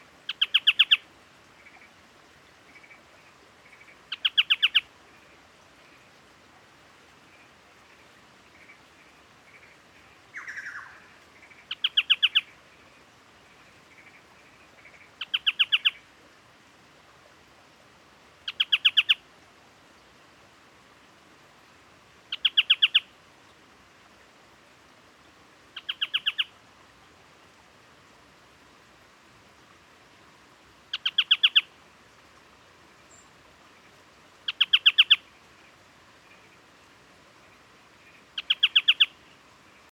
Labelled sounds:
Ochre-flanked Tapaculo (Eugralla paradoxa)
- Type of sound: song